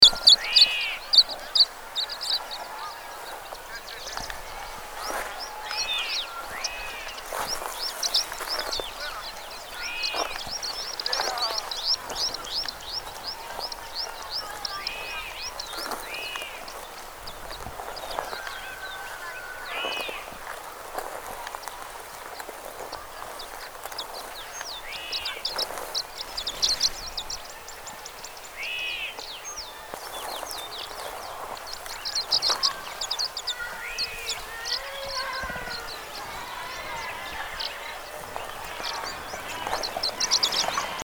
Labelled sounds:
Orange-breasted Waxbill (Amandava subflava)
- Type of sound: call, flight call
- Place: Malawi, Lilongwe airport dambo, Central Region
- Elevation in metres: 1220
- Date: 2015-12-04 07:14